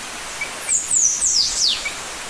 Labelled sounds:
St. Lucia Black Finch (Melanospiza richardsoni)
- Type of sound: song
- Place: Quilesse Forest Reserve, west of Micoud, St. Lucia, St Lucia
- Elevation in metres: 270
- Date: 1994-04-25